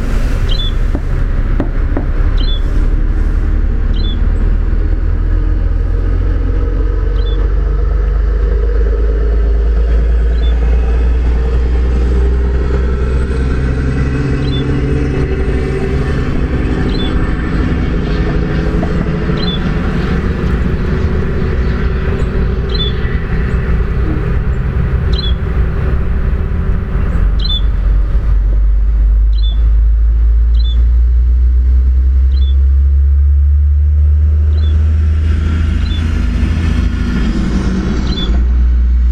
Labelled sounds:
Northern Mockingbird (Mimus polyglottos)
- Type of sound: song